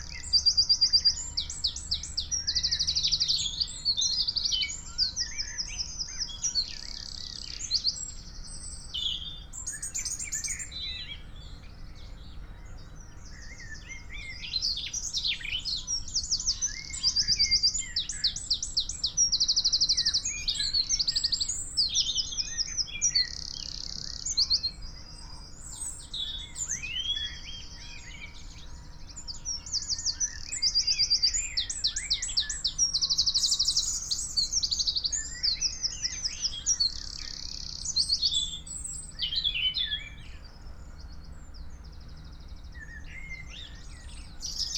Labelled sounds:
Eurasian Wren (Troglodytes troglodytes)
- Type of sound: song